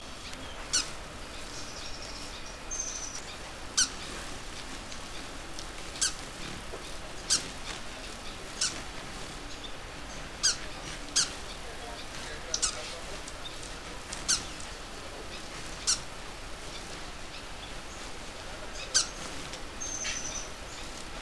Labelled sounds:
Brazilian Ruby (Clytolaema rubricauda)
- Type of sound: call
- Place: Itatiaia National Park, Rio de Janeiro, Brazil
- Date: 2004-07-29 16:00
- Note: ID certainty 100%. (Archiv. tape 327 side A track 10 seq. B)